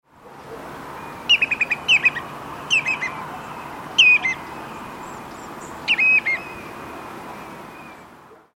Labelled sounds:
Common Redshank (Tringa totanus)
- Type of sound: alarm call, flight call
- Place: Touza das Aceñas, O Carreirón, Arousa, Pontevedra, Galicia, Spain
- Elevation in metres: 0
- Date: 2021-09-05 09:30